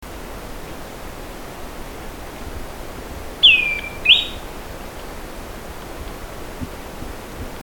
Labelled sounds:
Greenish Schiffornis (Schiffornis virescens)
- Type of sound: song
- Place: Estrada da Graciosa, Paraná state, Brazil
- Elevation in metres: 980
- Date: 2010-07-08 12:02